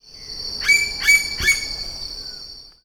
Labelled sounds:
Blond-crested Woodpecker (Celeus flavescens)
- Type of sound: song
- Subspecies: flavescens
- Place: Paraje María Soledad, Dpto Gral Belgrano, Misiones, Argentina
- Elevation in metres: 340
- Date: 2014-10-11 07:30